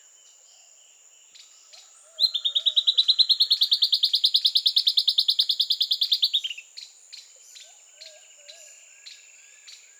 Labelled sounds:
Silvered Antbird (Sclateria naevia)
- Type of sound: song
- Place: Reserva Natural Palmarí, Rio Javarí, AM, Brazil
- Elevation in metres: 80
- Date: 2018-09-16 08:00